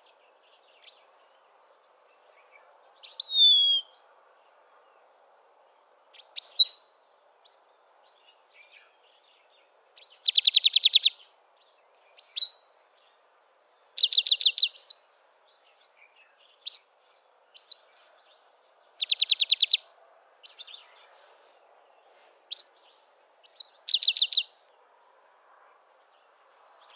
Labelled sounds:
Cape Wagtail (Motacilla capensis)
- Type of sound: song